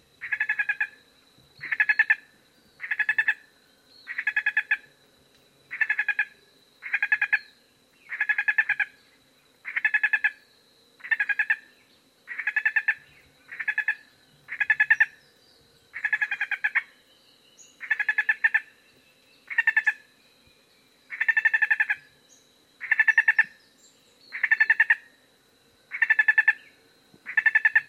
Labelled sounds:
Henna-hooded Foliage-gleaner (Clibanornis erythrocephalus)
- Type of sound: song